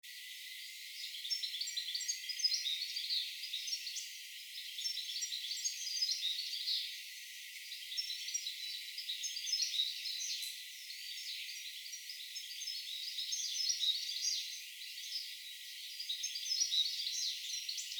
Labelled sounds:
European Goldfinch (Carduelis carduelis)
- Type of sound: song
- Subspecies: balcanica
- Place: Kiten, Primorsko, Burgas, Bulgaria
- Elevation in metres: 10
- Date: 2016-07-10 09:00